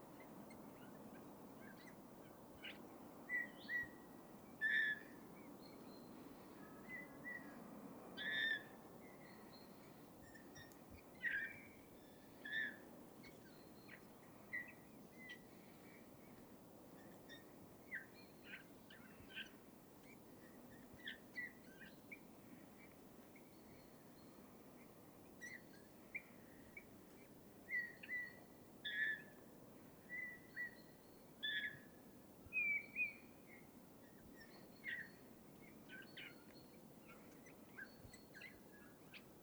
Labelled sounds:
Eurasian Bullfinch (Pyrrhula pyrrhula)
- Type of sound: song